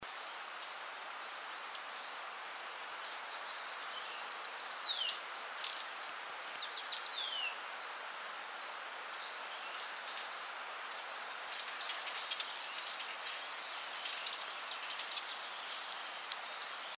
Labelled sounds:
Green-and-white Hummingbird (Elliotomyia viridicauda)
- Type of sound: call
- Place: Aguas Calientes, Cusco dept., Peru
- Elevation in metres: 2000
- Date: 2005-08-10 06:20
- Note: Natural calls from several unseen individuals in courtyard of Machu Picchu Pueblo Hotel. Spaces between vocalizations shortened. Before true sunrise